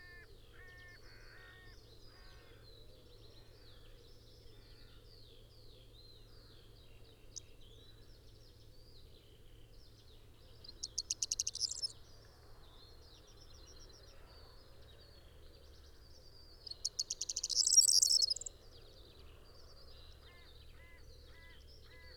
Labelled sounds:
Corn Bunting (Emberiza calandra)